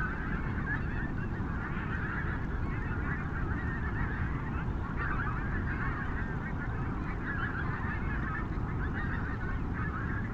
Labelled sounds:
Pink-footed Goose (Anser brachyrhynchus)